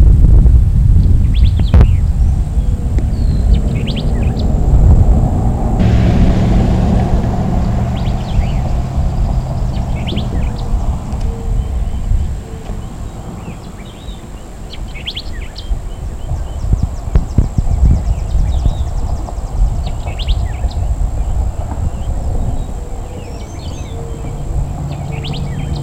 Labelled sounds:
White-eyed Vireo (Vireo griseus)
- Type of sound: song